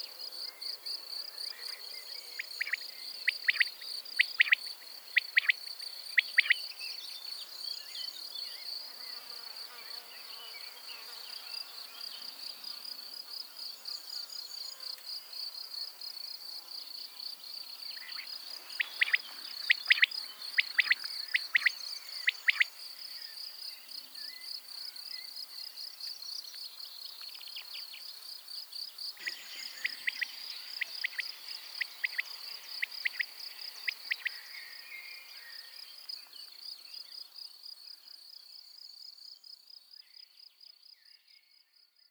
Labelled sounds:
Common Quail (Coturnix coturnix)
- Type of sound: song